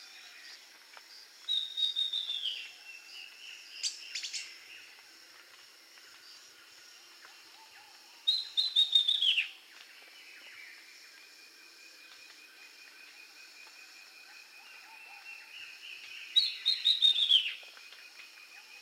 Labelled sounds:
Southern Chestnut-tailed Antbird (Sciaphylax hemimelaena)